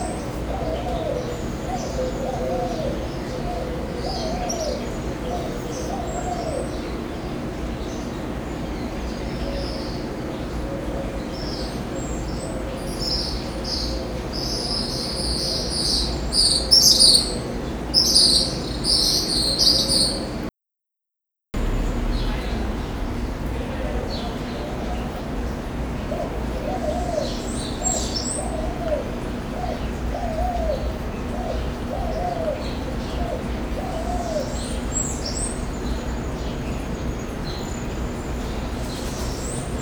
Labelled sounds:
Plain Pigeon (Patagioenas inornata)
- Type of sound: song